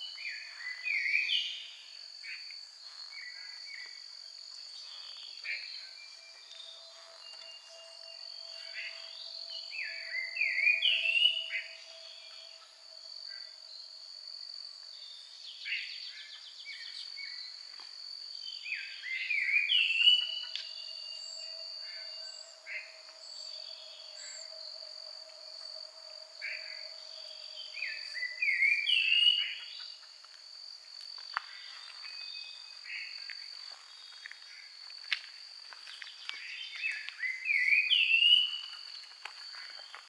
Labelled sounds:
Nava's Wren (Hylorchilus navai)
- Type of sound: song